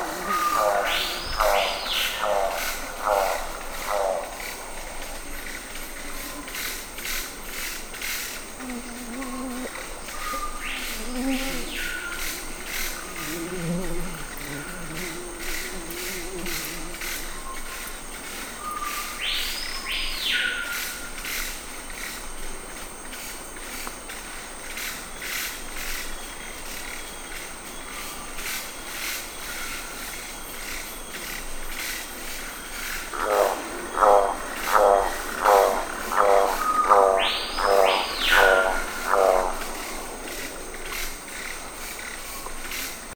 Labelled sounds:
Golden-collared Toucanet (Selenidera reinwardtii)
- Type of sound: canto